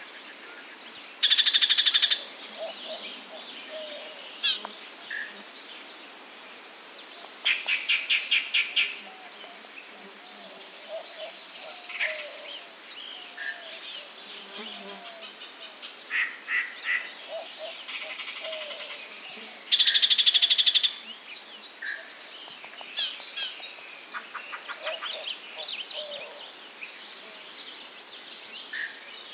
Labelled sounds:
Yellow-breasted Chat (Icteria virens)
- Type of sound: song
- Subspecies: auricollis
- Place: Bill Williams River NWR, Arizona, United States
- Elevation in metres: 140
- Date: 2013-05-16
- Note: Focal bird singing in the foreground, and at least one other can be heard singing in the background. Habitat is dense tamarisk understory of riparian forest. The popping noises heard at :07 and :22 are likely those produced during the chat's flight display